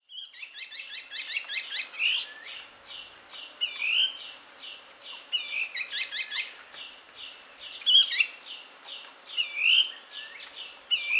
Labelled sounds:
Striated Bulbul (Alcurus striatus)
- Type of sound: call, song
- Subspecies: paulus
- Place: KM34.5 Ridge Fork, Doi Inthanon National Park, Thailand
- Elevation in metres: 1600
- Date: 2021-03-25 11:39
- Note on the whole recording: A pair of birds in a Debregeasia longifolia (ไข่ปลา) tree feeding on the bright orange fruit